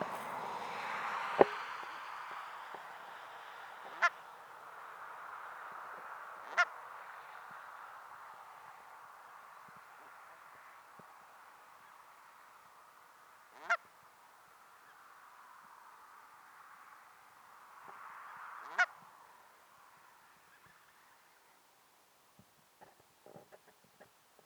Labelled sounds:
Barnacle Goose (Branta leucopsis)